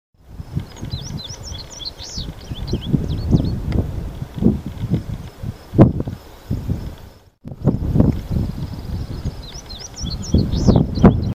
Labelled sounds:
Indigo Bunting (Passerina cyanea)
- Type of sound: call, song
- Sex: male
- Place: Crane Wildlife Management Area, Falmouth, Barnstable County, Massachusetts, United States
- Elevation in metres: 30
- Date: 2013-07-01 12:00
- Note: Indigo Bunting male calling from the top of a tree in an open meadow. Edited for time